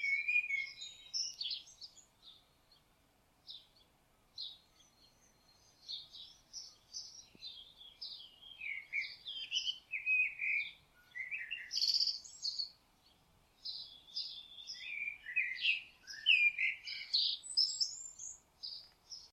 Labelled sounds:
Common Blackbird (Turdus merula)
- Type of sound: song